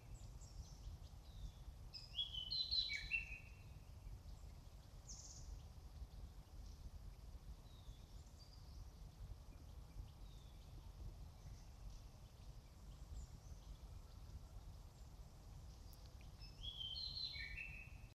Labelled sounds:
Lesser Racket-tailed Drongo (Dicrurus remifer)